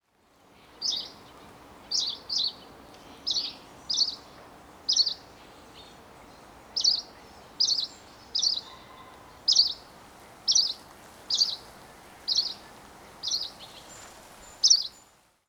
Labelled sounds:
Two-barred Warbler (Phylloscopus plumbeitarsus)
- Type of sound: call
- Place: Haiwan Forest Park, Fengxian, Shanghai, China
- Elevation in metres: 0
- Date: 2023-05-21 07:35